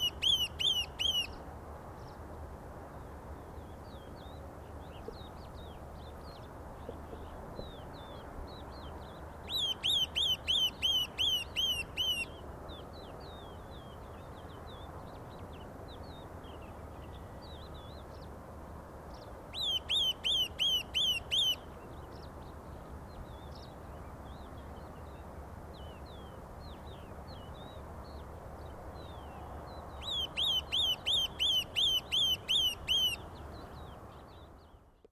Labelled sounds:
Arabian Babbler (Argya squamiceps)
- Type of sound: call